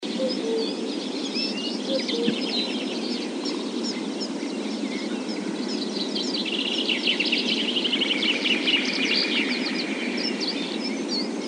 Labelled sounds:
Common Cuckoo (Cuculus canorus)
- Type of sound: call, flight call, song
- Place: Fully, Martigny, Valais, Switzerland
- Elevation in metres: 1900
- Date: 2006-05-26 09:30
- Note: High pass filter 200Hz